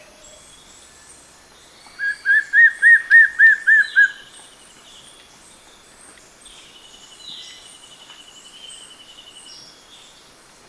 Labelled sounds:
White-streaked Antvireo (Dysithamnus leucostictus)
- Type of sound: song